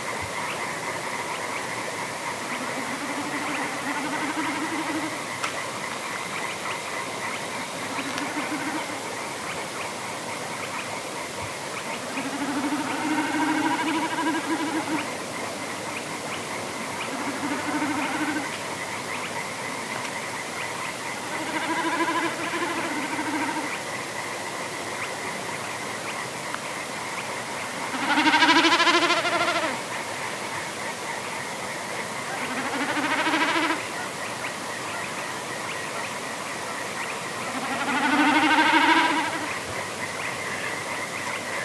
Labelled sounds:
Common Snipe (Gallinago gallinago)
- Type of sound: drumming